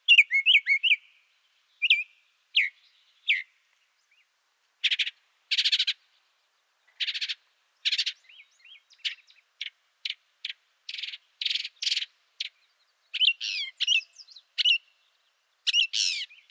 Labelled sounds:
Northern Mockingbird (Mimus polyglottos)
- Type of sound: song